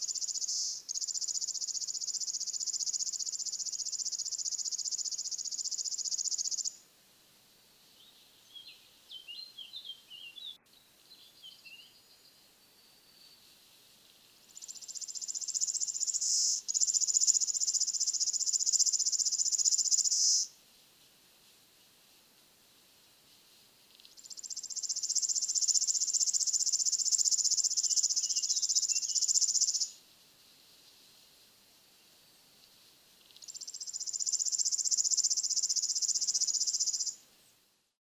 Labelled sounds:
River Warbler (Locustella fluviatilis)
- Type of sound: song